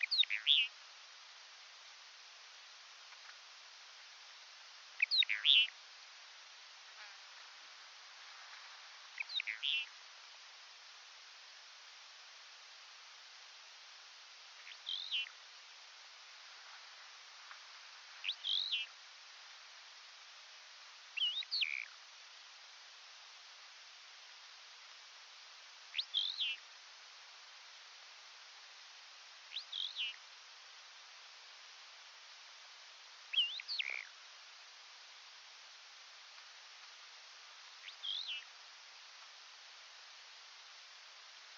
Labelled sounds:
Rudd's Lark (Heteromirafra ruddi)